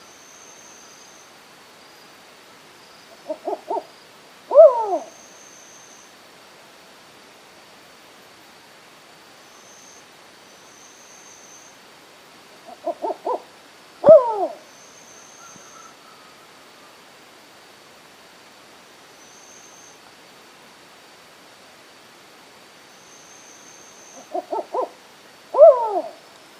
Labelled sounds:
Black-banded Owl (Strix huhula)
- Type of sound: song